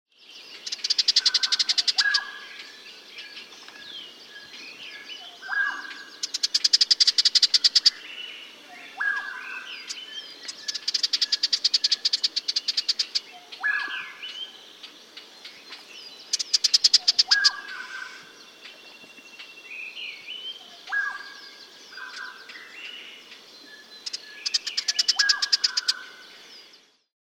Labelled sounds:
Brown Parisoma (Curruca lugens)
- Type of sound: call
- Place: Entrance road Nyika NP, Malawi
- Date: 2017-12-12 08:30